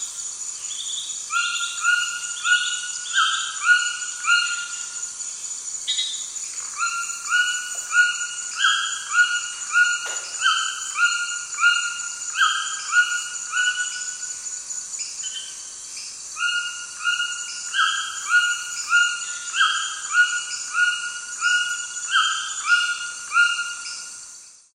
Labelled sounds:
White-throated Toucan (Ramphastos tucanus)
- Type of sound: call